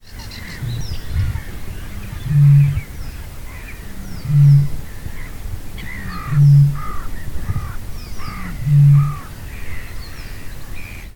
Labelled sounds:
Eurasian Bittern (Botaurus stellaris)
- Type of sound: song
- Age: adult
- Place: Great Britain (near Dunwich), Suffolk, England, United Kingdom
- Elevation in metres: 0
- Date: 2021-04-04 08:00
- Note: Recorded at Minsmere RSPB